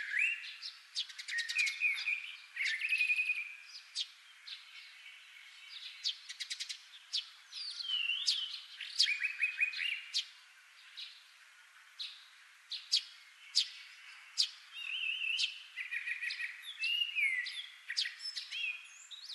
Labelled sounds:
Eurasian Tree Sparrow (Passer montanus)